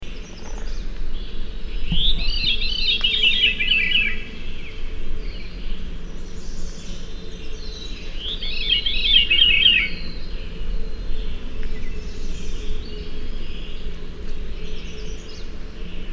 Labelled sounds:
Veery (Catharus fuscescens)
- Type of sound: song
- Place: Caroline (near Brooktondale), Tompkins County, New York, United States
- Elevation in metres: 460
- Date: 2018-06-13 07:00